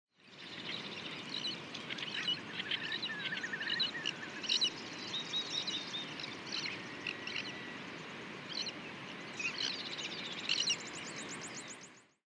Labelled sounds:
Elegant Tern (Thalasseus elegans)
- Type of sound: call
- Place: Desembocadura del rio Maipo, V Región, Chile
- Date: 2018-12-07 06:00
- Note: Call in flight. Presumably this species